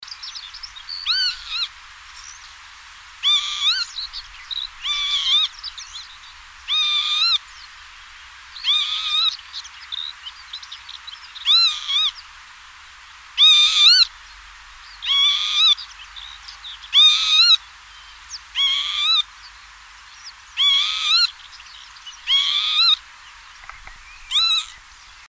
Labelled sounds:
Northern Lapwing (Vanellus vanellus)
- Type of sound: alarm call
- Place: Mittelstetten (near Rain), Schwaben, Bayern, Germany
- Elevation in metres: 400
- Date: 2017-05-16 09:00
- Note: Alarm call defending juvenil not flying chick. Editing: High-pass filter, cutoff frequency 1kHz, some amplification. Equipment: Olympus WS-822 digital recorder with Audio-technica ATR 6550 shotgun